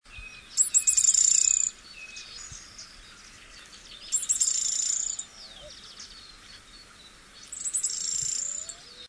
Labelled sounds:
Straneck's Tyrannulet (Serpophaga griseicapilla)
- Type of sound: song
- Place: Arroyo Sanquilcó, west of Puán, Buenos Aires. Coordinates -38.45, -63.25, Argentina
- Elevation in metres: 240
- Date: 1992-12-12 07:00
- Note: One individual singing in thorny scrub